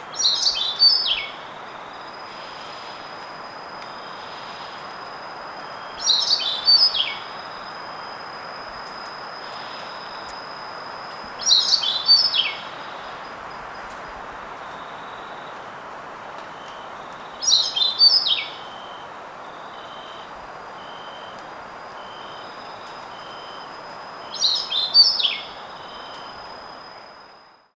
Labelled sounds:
Black-headed Nightingale-Thrush (Catharus mexicanus)
- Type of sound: song